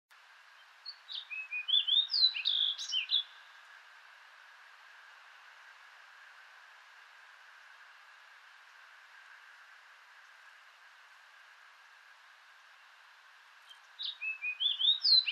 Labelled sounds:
Slate-colored Fox Sparrow (Passerella schistacea)
- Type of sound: call, mimicry/imitation, song
- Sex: male
- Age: adult
- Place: Lamoille Canyon, Ruby Mountains, Nevada, United States
- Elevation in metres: 2700
- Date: 2018-06-11 05:51
- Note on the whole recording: singing from a semi-exposed perch 4m up in a small aspen clump in dwarf willows, then from 1 m dwarf willows; interval shortened at 1:56 by about 15 minutes, and at 4:29 and 4:51 by about a minute; near published localities for schistacea and swarthi (lumped by some, e.g., Unitt 2004)